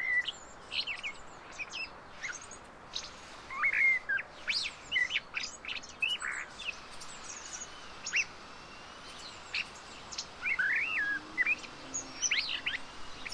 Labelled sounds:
Common Blackbird (Turdus merula)
- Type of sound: subsong